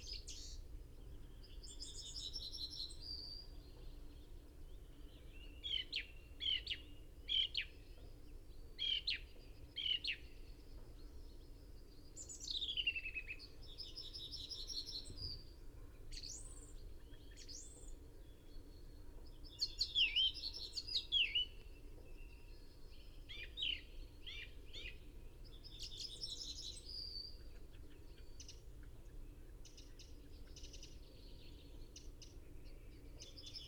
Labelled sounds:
Song Thrush (Turdus philomelos)
- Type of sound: song